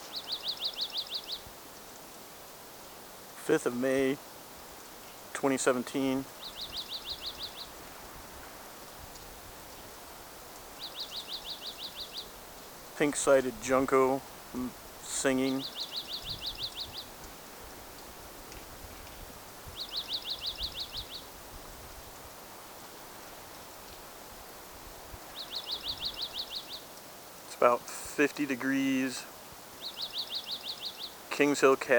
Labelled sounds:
Dark-eyed Junco (Junco hyemalis)
- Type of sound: song